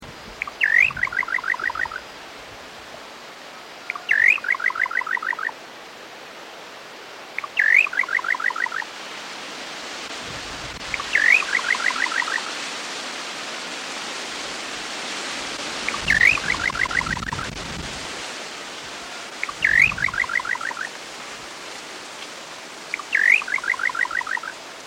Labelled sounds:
Little Nightjar (Setopagis parvula)
- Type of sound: Song
- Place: Buena Vista, Santa Cruz, Bolivia
- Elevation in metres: 325
- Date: 1999-08-26 6:07
- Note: After playback. On the grounds of Robin Clark's Hotel Flora y Fauna